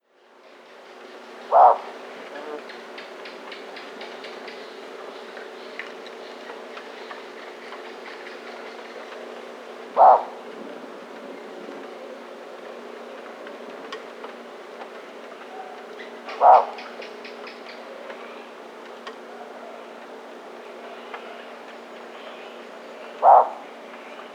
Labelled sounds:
Mantanani Scops Owl (Otus mantananensis)
- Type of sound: call
- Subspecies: mantananensis
- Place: Cana Island, Puerto Princesa, Palawan, MIMAROPA, Philippines
- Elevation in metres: 5
- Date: 2024-03-19 18:31